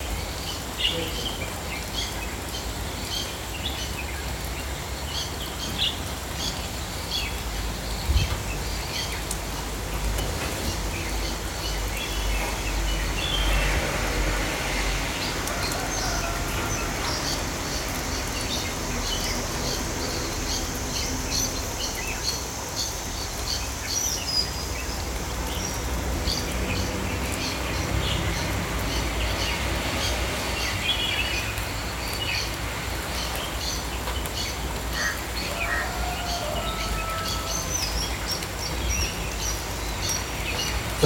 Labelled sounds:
Rufous Babbler (Argya subrufa)
- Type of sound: call
- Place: Vythiry (near Kunnathidavaka), Wayanad, Kerala, India
- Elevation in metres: 800
- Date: 2019-09-01 07:00
- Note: Call from a small flock hidden in a bush